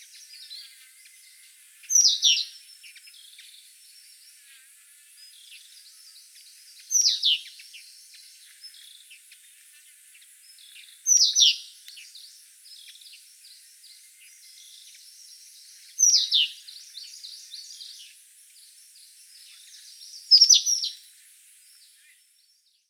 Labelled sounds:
Whiskered Yuhina (Yuhina flavicollis)
- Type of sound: call